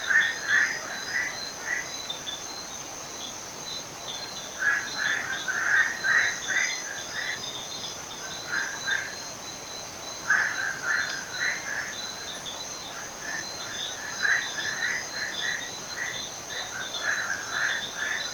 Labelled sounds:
Band-bellied Owl (Pulsatrix melanota)